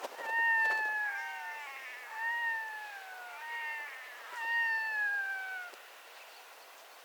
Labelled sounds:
Red-throated Loon (Gavia stellata)
- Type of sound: duet, song
- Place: Evie, Orkney, Scotland, United Kingdom
- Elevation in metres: 150
- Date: 2023-07-09